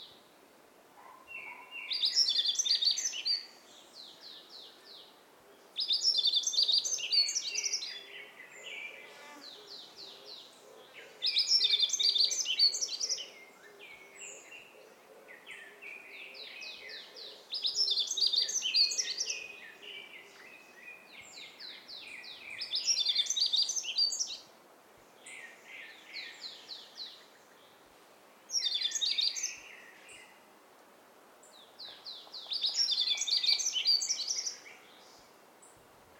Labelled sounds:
Yellow-throated Bunting (Emberiza elegans)
- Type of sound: song
- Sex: male
- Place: Gunsan, Jeollabuk-do, South Korea
- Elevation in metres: 40
- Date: 2021-06-10 06:19